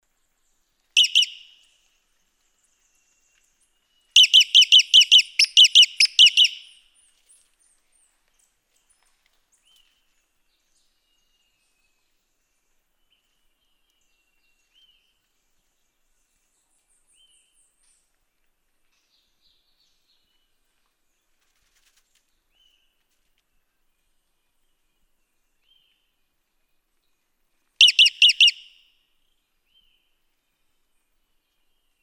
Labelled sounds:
Beautiful Jay (Cyanolyca pulchra)
- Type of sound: call
- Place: Chical road, Carchi, Ecuador
- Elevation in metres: 2050
- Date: 2011-08-01 07:00
- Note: calls in response to playback from one of four birds, two of which may have been older juveniles